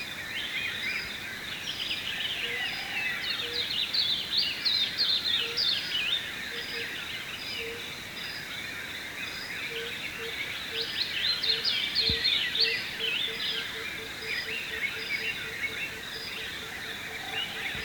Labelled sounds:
Southern Yellow White-eye (Zosterops anderssoni)